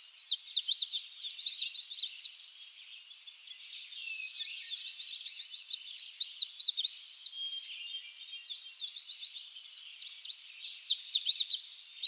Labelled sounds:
Red-faced Warbler (Cardellina rubrifrons)